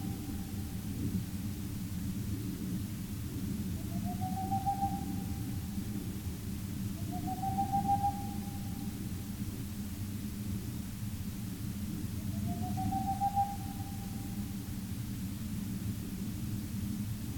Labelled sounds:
Boreal Owl (Aegolius funereus)
- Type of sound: song